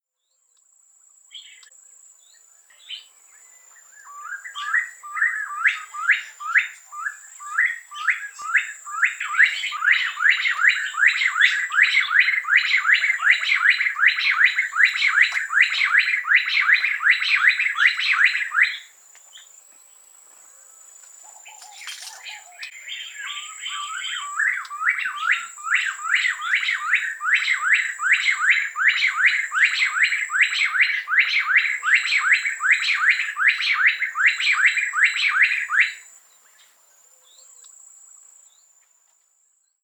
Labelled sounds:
Stone Partridge (Ptilopachus petrosus)
- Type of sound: call
- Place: Brufut, Kombo North, Banjul, Gambia
- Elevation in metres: 10
- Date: 2021-11-22 10:54
- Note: small flock of approx. 5 birds